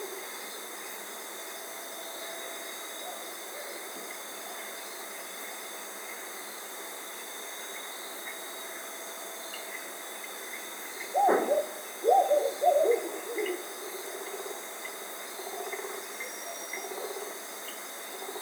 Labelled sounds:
African Wood Owl (Strix woodfordii)